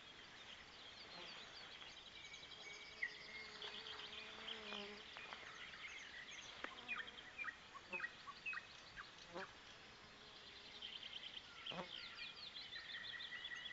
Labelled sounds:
Thrush Nightingale (Luscinia luscinia)
- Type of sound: song